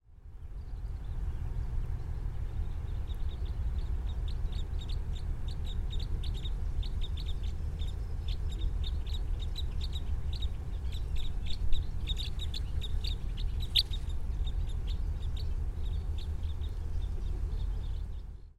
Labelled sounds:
Red Crossbill (Loxia curvirostra)
- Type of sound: flight call
- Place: Grenen, Skagen, Frederikshavn Municipality, North Denmark Region, Denmark
- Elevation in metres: 0
- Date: 2022-06-06 07:35